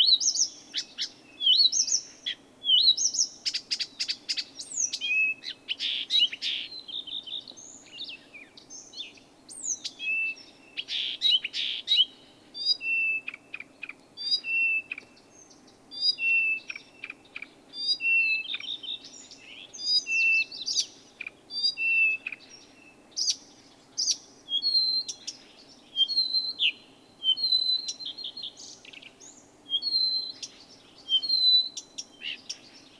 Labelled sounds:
Blyth's Reed Warbler (Acrocephalus dumetorum)